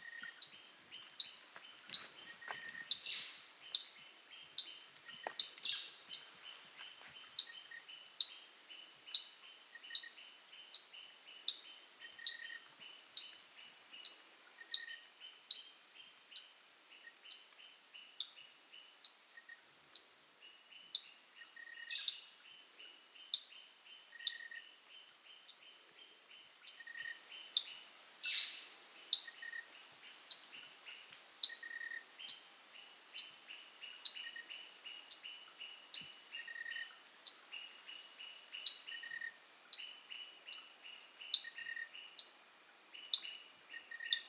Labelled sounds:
Louisiana Waterthrush (Parkesia motacilla)
- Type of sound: call